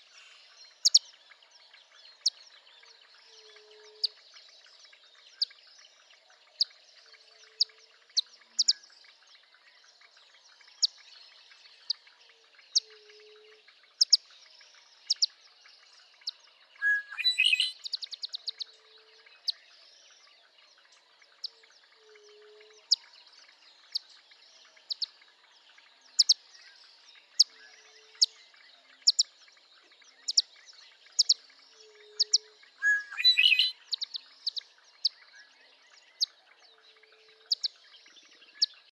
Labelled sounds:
Red-winged Blackbird (Agelaius phoeniceus)